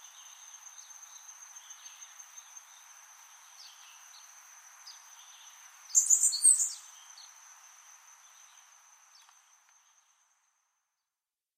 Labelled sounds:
Sooty Grassquit (Asemospiza fuliginosa)
- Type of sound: song